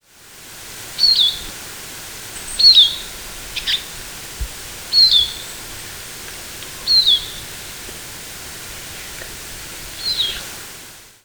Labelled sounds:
Eurasian Siskin (Spinus spinus)
- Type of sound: flight call
- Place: Haderup, Herning Municipality, Central Denmark Region, Denmark
- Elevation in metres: 40
- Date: 2022-10-23 14:50
- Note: Single bird passing overhead. Low freq noise reduced through EQ